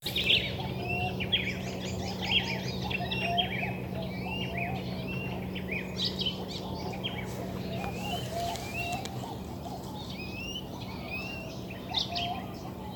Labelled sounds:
Broad-billed Flycatcher (Myiagra ruficollis)
- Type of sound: song
- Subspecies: mimikae
- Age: adult
- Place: Charles Darwin University, Darwin Municipality, Northern Territory, Australia
- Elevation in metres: 10
- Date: 2021-06-23 08:04
- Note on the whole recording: recording slightly overshadowed by other birds; doubled rising tones, for example at 0:17 and 0:20, then raspy calls at 0:27-0:32, then raspy rising notes at 0:34-0:37, trill at 0:37-0:39, then return to doubled rising tones